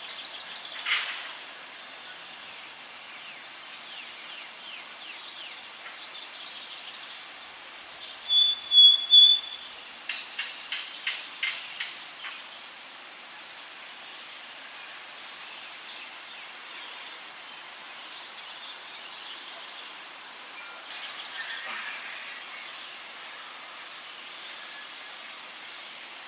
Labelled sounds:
Song Sparrow (Melospiza melodia)
- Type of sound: song